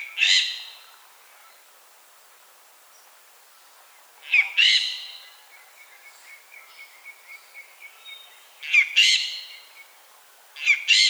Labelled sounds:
Blue-throated Roller (Eurystomus gularis)
- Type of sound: call